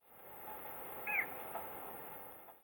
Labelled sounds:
Little Bittern (Ixobrychus minutus)
- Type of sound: nocturnal flight call
- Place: Cassen, Landes, Nouvelle-Aquitaine, France
- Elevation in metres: 50
- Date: 2020-07-21 22:52
- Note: high pass filter (800Hz, 12db), fade in, fade out, amplification +10db, spectral EQ (to eliminate parasitic frequencies from the corn sprinkler)